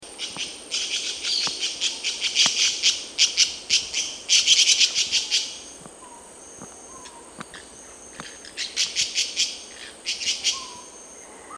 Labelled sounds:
Golden-winged Parakeet (Brotogeris chrysoptera)
- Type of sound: flight call
- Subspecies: chrysosema
- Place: Novo Progresso, State of Pará, Brazil
- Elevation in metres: 280
- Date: 2019-06-18 07:00